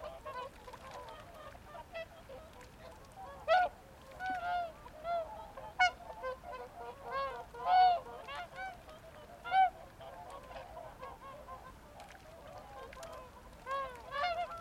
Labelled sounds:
Whooper Swan (Cygnus cygnus)